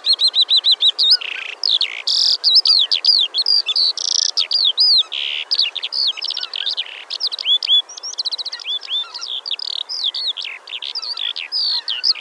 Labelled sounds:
Eurasian Skylark (Alauda arvensis)
- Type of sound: song